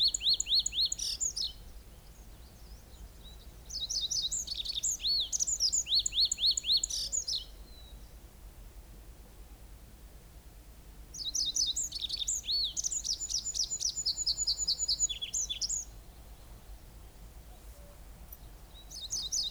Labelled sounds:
Olive-backed Pipit (Anthus hodgsoni)
- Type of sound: song